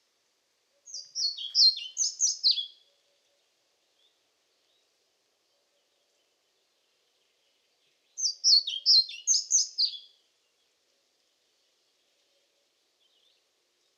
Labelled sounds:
European Pied Flycatcher (Ficedula hypoleuca)
- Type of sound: song
- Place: Fontainebleau, Seine-et-Marne, Île-de-France, France
- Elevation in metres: 130
- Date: 2020-05-18 06:00